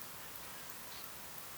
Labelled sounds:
Jack Snipe (Lymnocryptes minimus)
- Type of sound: flight call, nocturnal flight call
- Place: Gif-sur-Yvette, Essonne, Île-de-France, France
- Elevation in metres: 60
- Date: 2020-12-05 17:30